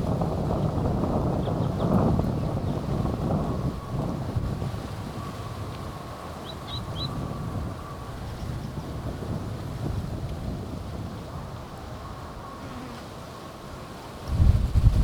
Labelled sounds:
Scissor-tailed Kite (Chelictinia riocourii)
- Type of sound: call